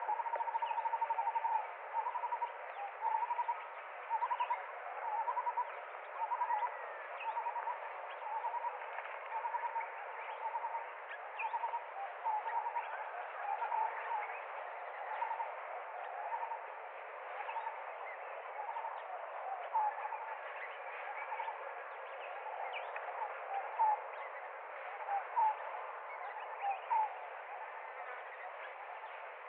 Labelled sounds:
Lineated Barbet (Psilopogon lineatus)
- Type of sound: call, song
- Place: Chiang Mai, Amphoe Mueang Chiang Mai, Chang Wat Chiang Mai, Thailand
- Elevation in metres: 650
- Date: 2017-01-25 10:30